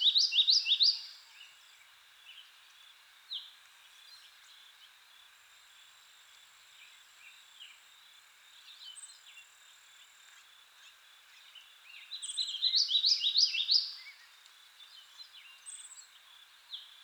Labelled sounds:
Painted Whitestart (Myioborus pictus)
- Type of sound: song